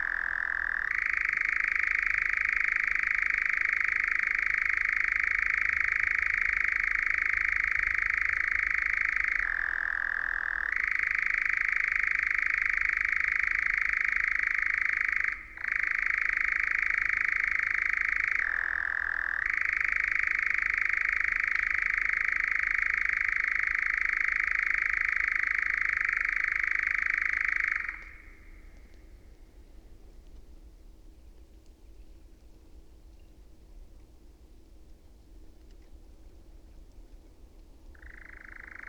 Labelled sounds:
European Nightjar (Caprimulgus europaeus)
- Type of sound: song